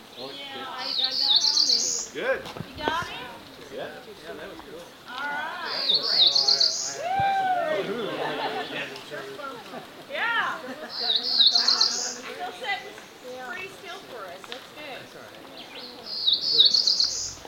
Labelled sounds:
Cerulean Warbler (Setophaga cerulea)
- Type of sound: song
- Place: Roaring River (near Cassville), Barry County, Missouri, United States
- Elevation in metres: 420
- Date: 2017-05-06 10:52
- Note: A Cerulean Warbler pleases the crowd